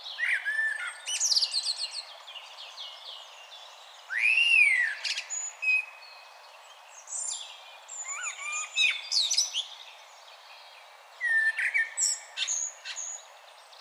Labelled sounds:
Common Blackbird (Turdus merula)
- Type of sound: song